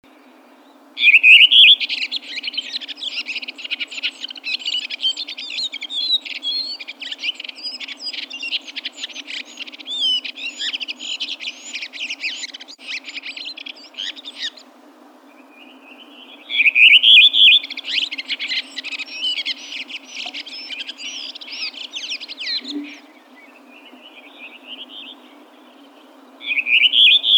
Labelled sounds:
Redwing (Turdus iliacus)
- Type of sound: song
- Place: Folkeparken, Tromsø, Norway
- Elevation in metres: 30
- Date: 1969-05-10
- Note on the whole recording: Local Tromsø song dialect with upgoing first part - normally decreasing notes